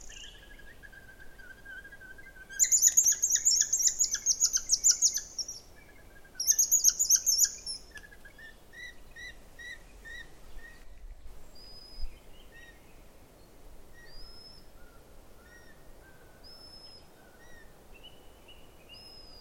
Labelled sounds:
Eurasian Pygmy Owl (Glaucidium passerinum)
- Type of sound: call, copulation
- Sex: female, male
- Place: Stolowe Mts. National Park, kłodzki, Województwo dolnośląskie, Poland
- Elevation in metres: 700
- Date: 2016-03-31 17:00